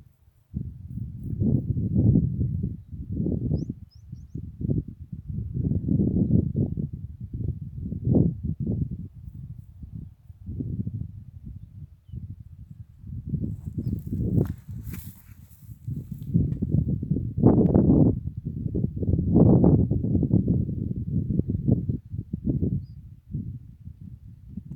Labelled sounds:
Horned Lark (Eremophila alpestris)